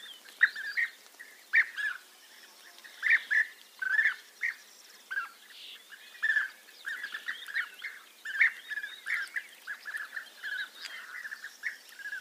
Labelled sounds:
European Bee-eater (Merops apiaster)